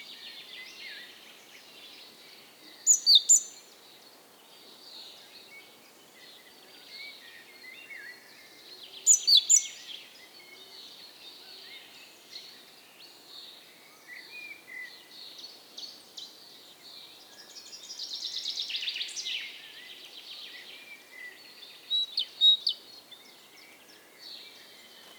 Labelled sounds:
Great Tit (Parus major)